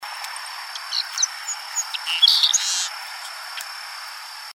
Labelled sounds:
Seaside Sparrow (Ammospiza maritima)
- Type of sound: song
- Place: Rutherford Beach Rd, Cameron Parish, LA, United States
- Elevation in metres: 0
- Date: 2008-04-12 19:00